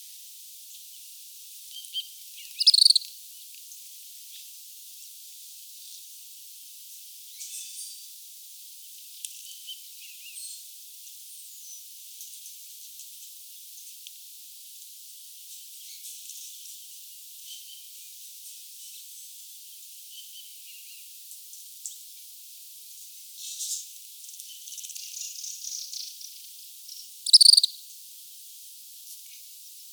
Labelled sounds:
Tropical Kingbird (Tyrannus melancholicus)
- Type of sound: call
- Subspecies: satrapa
- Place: Tres de Mayo, Emiliano Zapata, Morelos, Mexico
- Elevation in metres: 1500
- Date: 2020-08-23 07:30